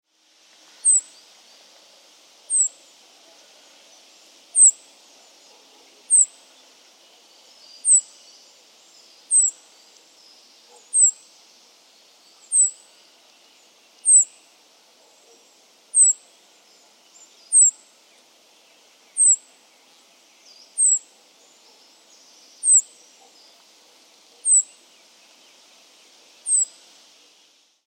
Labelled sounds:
Rock Bunting (Emberiza cia)
- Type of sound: call
- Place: Xinzo, Brión, A Coruña, Galicia, Spain
- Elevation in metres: 100
- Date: 2022-06-11 10:00
- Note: Perched on a pine